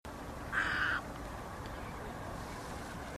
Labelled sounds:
Little Egret (Egretta garzetta)
- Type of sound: call
- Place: Quinta da Rocha, Portimão, Faro, Portugal
- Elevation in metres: 10
- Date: 2019-08-22 07:53